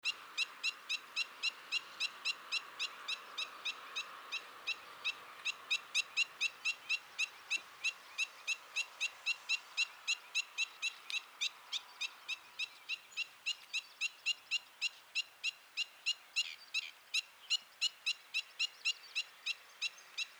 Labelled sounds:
Black-winged Stilt (Himantopus himantopus)
- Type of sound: call
- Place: Donggang Township, Pingtung County, Taiwan Province, Taiwan
- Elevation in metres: 0
- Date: 2017-05-18 07:30
- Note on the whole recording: This Stilt was walking and calling about 5 meters away. It continued calling as it moved further away and then flew off when about 20 meters away. The recording was made from the edge of the boardwalk that runs along the eastern side of Dapeng Bay